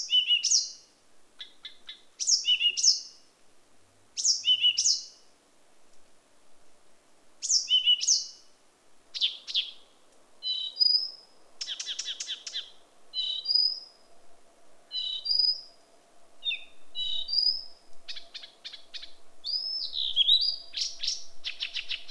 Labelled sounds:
Blyth's Reed Warbler (Acrocephalus dumetorum)